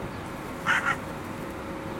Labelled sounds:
Hooded Crow (Corvus cornix)
- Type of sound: call
- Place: El Gouna, Hurghada, Qesm Hurghada, Red Sea Governorate, Egypt
- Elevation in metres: 10
- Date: 2017-03-05 13:30